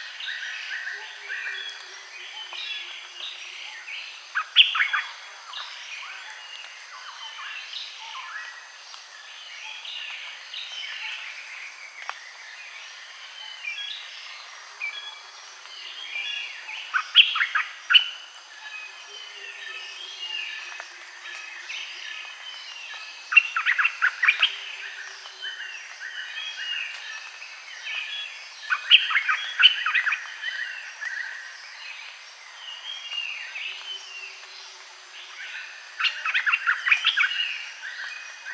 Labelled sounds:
Stripe-throated Bulbul (Pycnonotus finlaysoni)